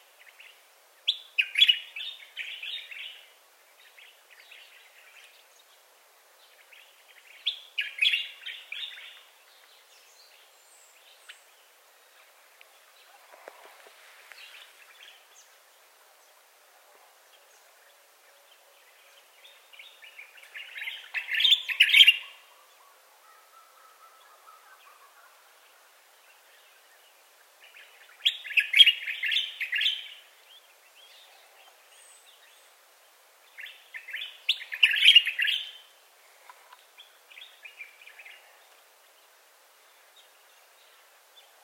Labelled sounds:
Common Bulbul (Pycnonotus barbatus)
- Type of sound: song
- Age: adult
- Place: Coagri, Quinhámel, Biombo, Guinea-Bissau
- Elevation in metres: 10
- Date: 2019-03-19 09:30